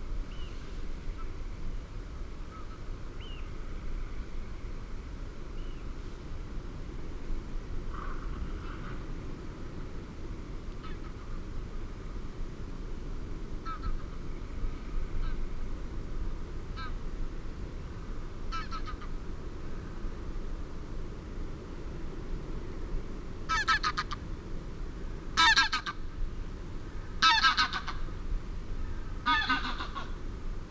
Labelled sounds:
Greylag Goose (Anser anser)